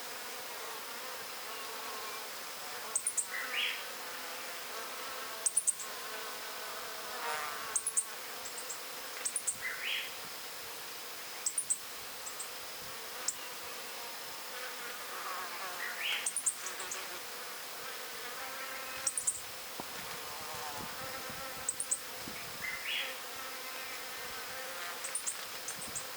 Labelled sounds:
Yellow-browed Seedeater (Crithagra whytii)
- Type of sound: Call